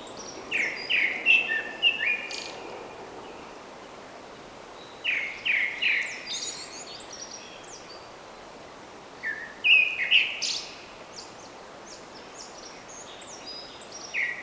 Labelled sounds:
Grey-backed Thrush (Turdus hortulorum)